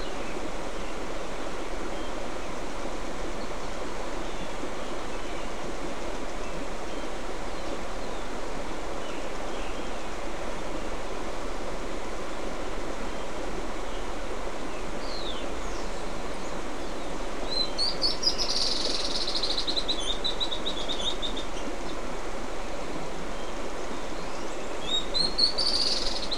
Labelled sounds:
Dark-bellied Cinclodes (Cinclodes patagonicus)
- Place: Estero Angachilla, Valdivia., Chile
- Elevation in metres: 10
- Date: 2023-01-06 08:00